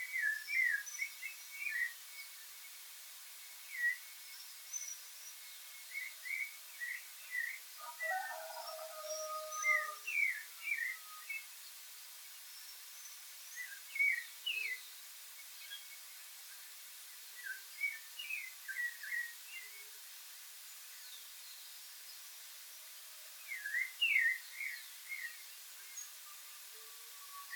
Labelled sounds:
Pale-breasted Thrush (Turdus leucomelas)
- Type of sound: song